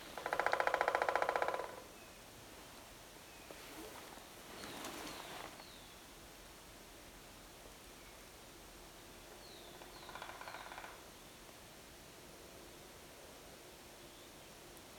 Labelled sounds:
Eurasian Three-toed Woodpecker (Picoides tridactylus)
- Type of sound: drumming
- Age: adult
- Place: Uppsala, Uppsala län, Sweden
- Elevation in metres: 70
- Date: 2021-03-03 07:00
- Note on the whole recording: Two individuals in duet. Only the nearer of the two individuals was seen, albeit not well enough to unambiguously determine the sex